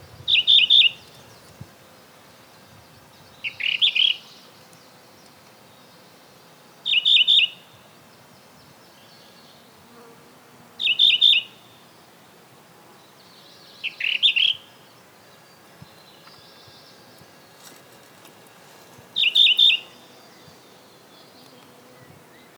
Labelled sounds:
Firethroat (Calliope pectardens)
- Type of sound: song